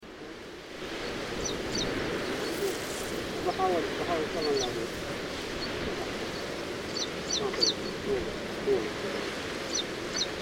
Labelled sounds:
Graceful Prinia (Prinia gracilis)
- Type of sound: song
- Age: adult
- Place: Barbar, Al-Muḥāfaẓat aš-Šamālīyah, Bahrain
- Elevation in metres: 10
- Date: 2021-04-03 09:00